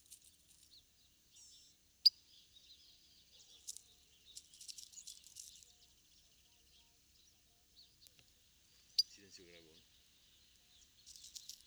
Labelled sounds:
Blue Grosbeak (Passerina caerulea)
- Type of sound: call